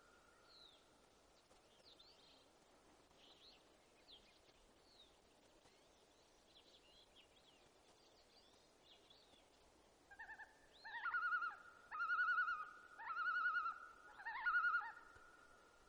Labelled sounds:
Common Loon (Gavia immer)
- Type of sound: call